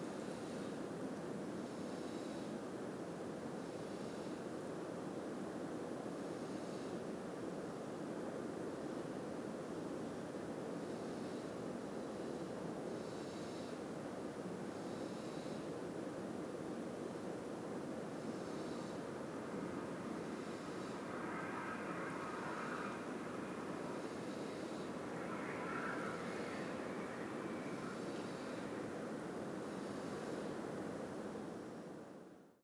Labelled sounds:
Western Barn Owl (Tyto alba)